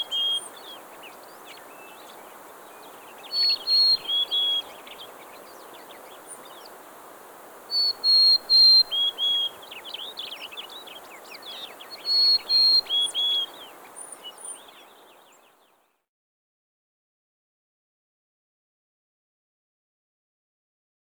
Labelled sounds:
Mountain Chickadee (Poecile gambeli)
- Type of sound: song